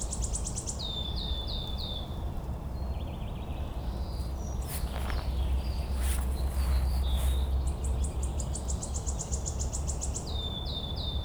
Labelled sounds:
Wood Warbler (Phylloscopus sibilatrix)
- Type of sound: song